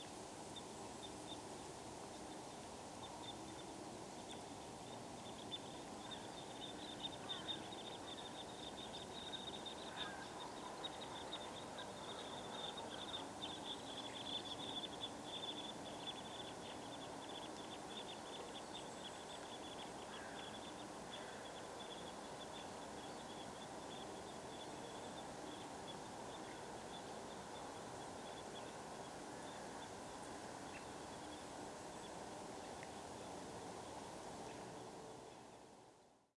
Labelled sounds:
Parrot Crossbill (Loxia pytyopsittacus)